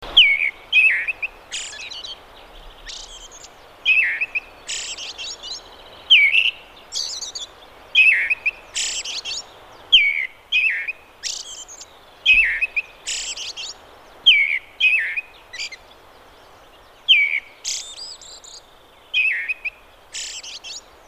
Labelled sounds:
Eyebrowed Thrush (Turdus obscurus)
- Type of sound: song
- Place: Milkovsky District, Kamchatka Krai, Russian Federation
- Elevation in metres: 60
- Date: 2008-06-12 22:00